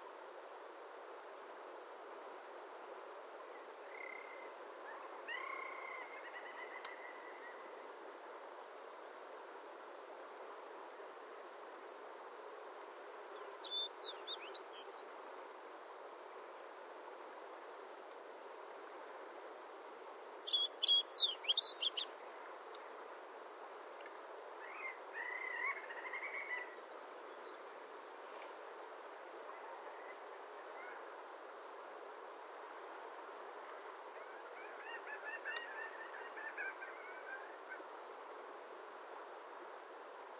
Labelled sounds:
Little Auk (Alle alle)